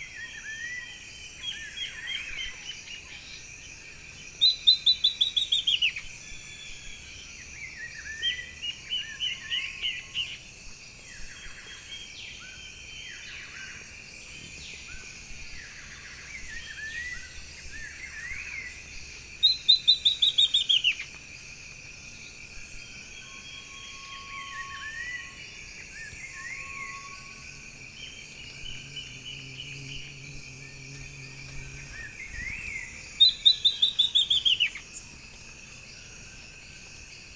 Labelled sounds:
Southern Chestnut-tailed Antbird (Sciaphylax hemimelaena)
- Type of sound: song